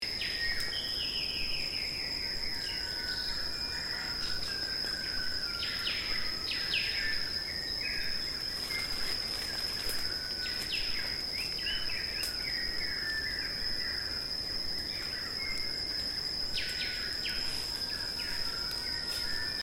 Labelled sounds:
Yellow-lored Bristlebill (Bleda notatus)
- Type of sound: call, song
- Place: Mbam et Djerem National Park, WCS research station for Chimpanzee studies, main camp, Cameroon
- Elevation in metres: 750
- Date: 2019-03-04 08:30
- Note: I heard a male on forest interior at understory , calling and singing for a long period. Recording distance was 15 meters for me